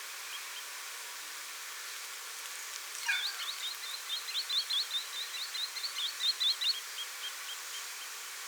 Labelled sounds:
Green Sandpiper (Tringa ochropus)
- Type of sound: nocturnal flight call
- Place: Montpellier, Hérault, Languedoc-Roussillon, France
- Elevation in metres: 50
- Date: 2020-04-23 21:16